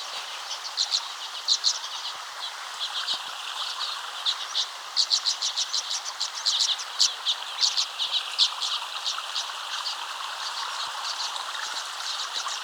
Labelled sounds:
Common Redpoll (Acanthis flammea)